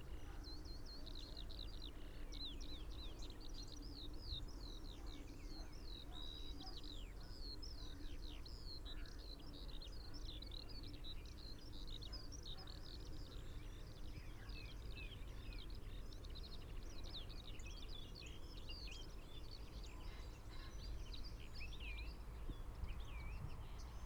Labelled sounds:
Eurasian Skylark (Alauda arvensis)
- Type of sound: song